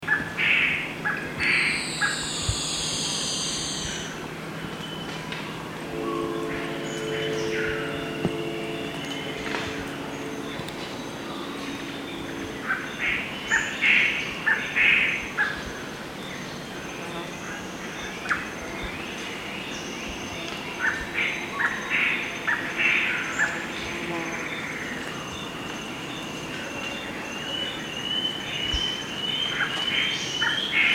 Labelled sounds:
Sharpbill (Oxyruncus cristatus)
- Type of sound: song
- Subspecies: hypoglaucus
- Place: Parauapebas, State of Pará, Brazil
- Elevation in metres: 700
- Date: 2020-10-20 06:30